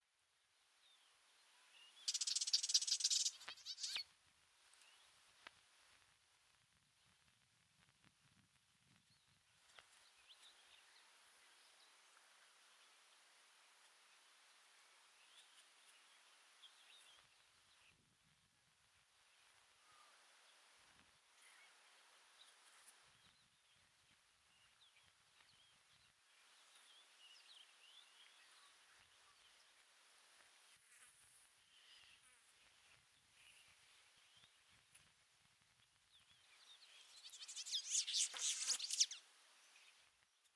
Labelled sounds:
Little Weaver (Ploceus luteolus)
- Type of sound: song
- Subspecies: luteolus
- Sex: male
- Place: Langue de Barbarie NP, Saint-Louis, Senegal
- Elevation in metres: 0
- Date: 2015-04-04 10:30
- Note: Several song bursts by a single male (two females in the vicinity)